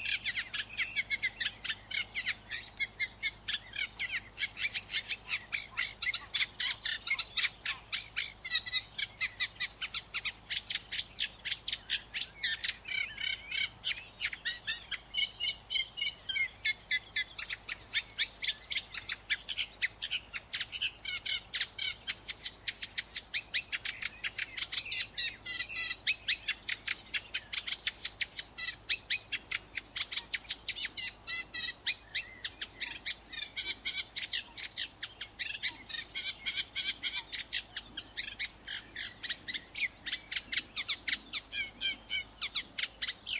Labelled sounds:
Eurasian Reed Warbler (Acrocephalus scirpaceus)
- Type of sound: song